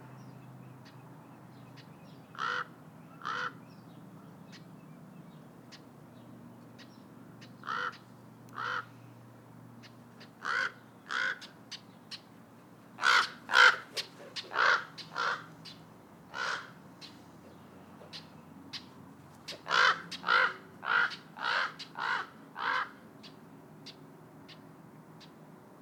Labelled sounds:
Northern Raven (Corvus corax)